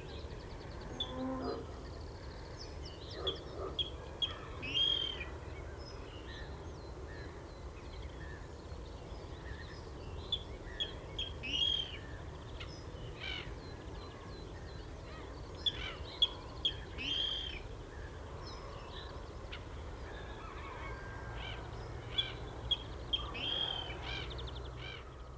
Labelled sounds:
Water Rail (Rallus aquaticus)
- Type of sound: call